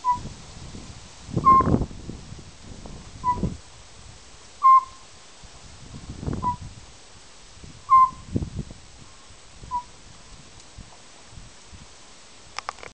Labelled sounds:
Cyprus Scops Owl (Otus cyprius)
- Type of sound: song